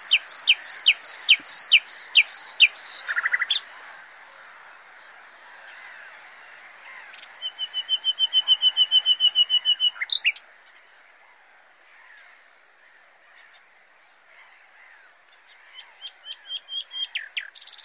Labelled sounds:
Common Nightingale (Luscinia megarhynchos)
- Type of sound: song